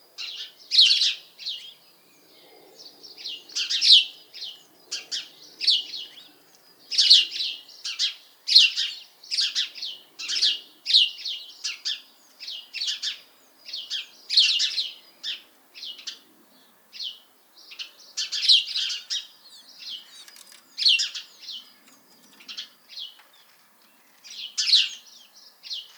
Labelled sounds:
House Sparrow (Passer domesticus)
- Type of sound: song